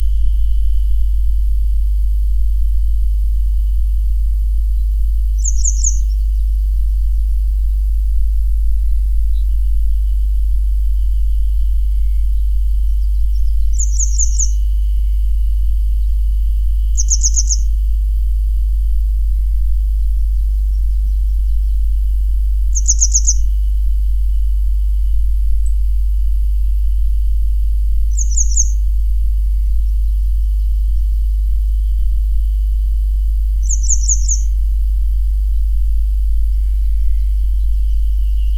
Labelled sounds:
Grey Wagtail (Motacilla cinerea)
- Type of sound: call, song
- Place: Foping Nature Reserve, Qinling Mountains, Shaanxi, China
- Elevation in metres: 1600
- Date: 2015-05-26 10:30